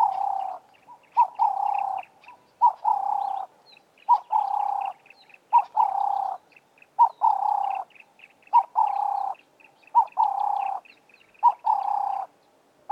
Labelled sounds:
Ring-necked Dove (Streptopelia capicola)
- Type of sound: call